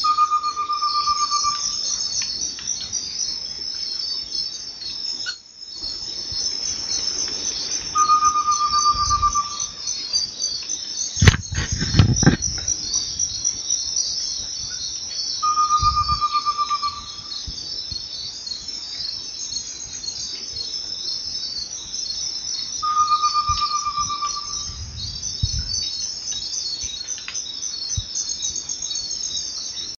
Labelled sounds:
Amazonian Pygmy Owl (Glaucidium hardyi)
- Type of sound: song